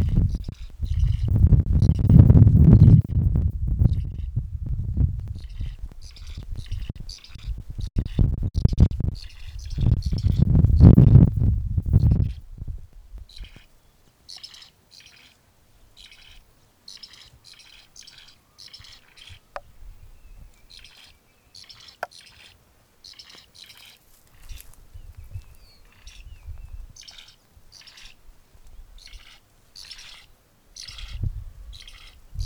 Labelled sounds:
Long-tailed Fiscal (Lanius cabanisi)